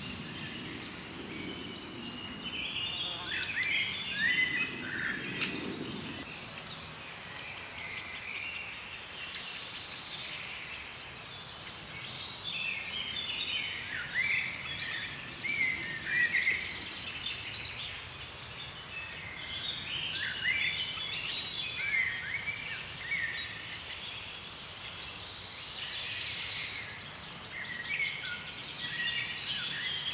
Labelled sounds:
Collared Flycatcher (Ficedula albicollis)
- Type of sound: song